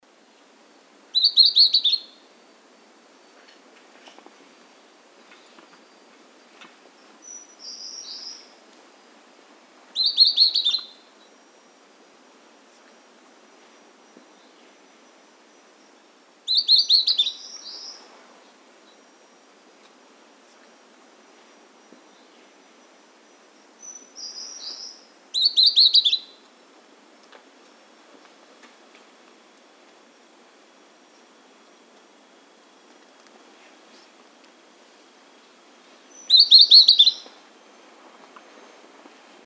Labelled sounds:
Collared Bush Robin (Tarsiger johnstoniae)
- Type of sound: song
- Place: Dasyeushan Forest Reserve (upper section), Taiwan
- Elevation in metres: 2500
- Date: 2014-05-29 15:50